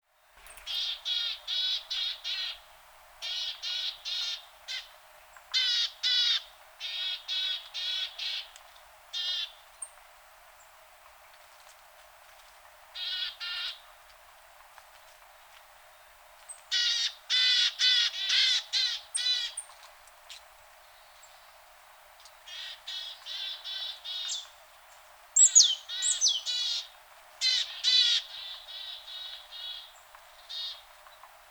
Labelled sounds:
Willow Tit (Poecile montanus)
- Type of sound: call
- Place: Gmina Iłowo-Osada (near Iłowo-Osada), Działdowo County, Warmian-Masurian Voivodeship, Poland
- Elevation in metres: 140
- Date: 2013-11-23 11:00
- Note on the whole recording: Habitat: wet deciduous forest